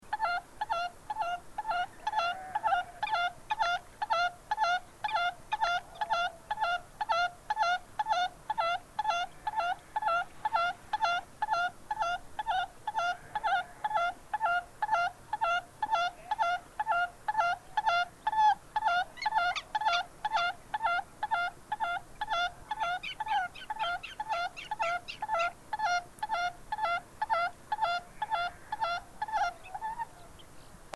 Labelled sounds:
Grey-breasted Seedsnipe (Thinocorus orbignyianus)
- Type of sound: song
- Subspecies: ingae
- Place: Milloc Bog, Junin, Peru
- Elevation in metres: 4700
- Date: 2011-03-16 11:00
- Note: natural vocalization; song from a bird perched on a distant rock outcrop